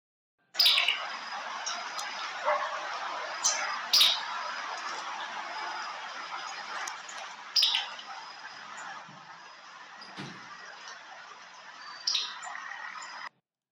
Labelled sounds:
Summer Tanager (Piranga rubra)
- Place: Taxco, Taxco de Alarcón, Guerrero, Mexico
- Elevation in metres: 1800
- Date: 2020-10-25 07:00